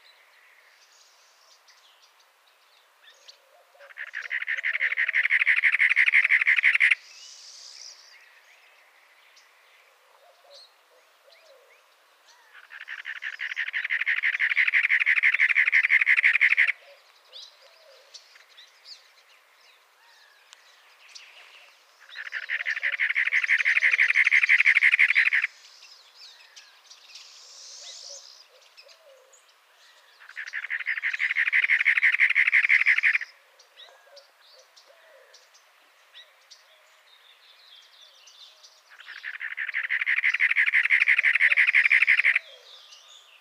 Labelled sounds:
Cactus Wren (Campylorhynchus brunneicapillus)
- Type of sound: song